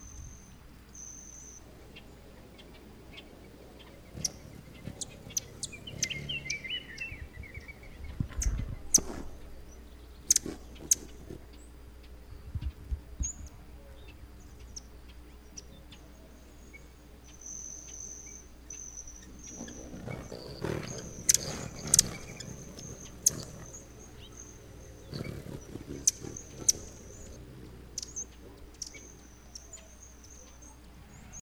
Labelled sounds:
Rivoli's Hummingbird (Eugenes fulgens)
- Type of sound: call